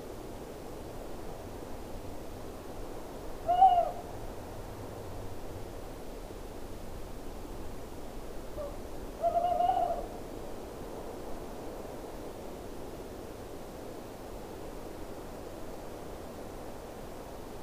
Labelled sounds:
Tawny Owl (Strix aluco)
- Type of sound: song